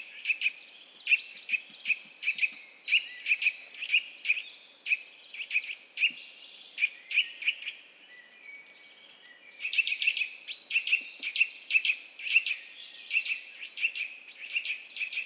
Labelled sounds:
Eurasian Nuthatch (Sitta europaea)
- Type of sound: call